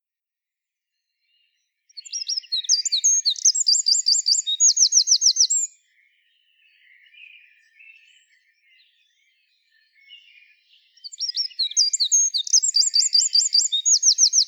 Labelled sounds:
Eurasian Wren (Troglodytes troglodytes)
- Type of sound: song
- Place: Essen-Werden, Ruhrgebiet, Nordrhein-Westfalen, Germany
- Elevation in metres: 90
- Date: 2016-07-14 05:02